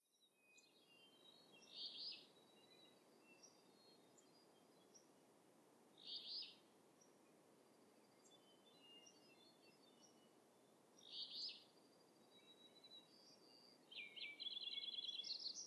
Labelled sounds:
Alder Flycatcher (Empidonax alnorum)
- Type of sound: song
- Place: Yukon, Unorganized, Yukon, Yukon Territory, Canada
- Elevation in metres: 550
- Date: 2018-06-20 05:30